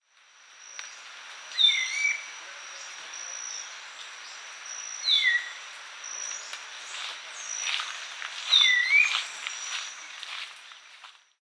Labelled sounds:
Clay-colored Thrush (Turdus grayi)
- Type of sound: song
- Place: The Lodge at Pico Bonito, El Pino, Atlantida, Honduras
- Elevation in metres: 120
- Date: 2017-12-01 06:50